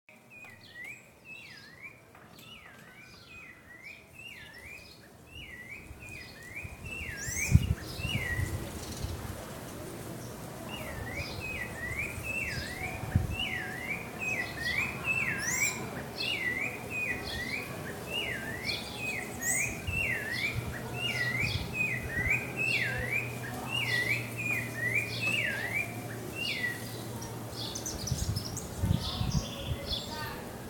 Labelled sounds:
Rufous-bellied Thrush (Turdus rufiventris)
- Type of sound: song
- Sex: male
- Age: adult
- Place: São Gonçalo, São Gonçalo, Rio de Janeiro, Brazil
- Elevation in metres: 20
- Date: 2022-08-27 17:30
- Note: Ave estava cantando sob vegetação de um arbusto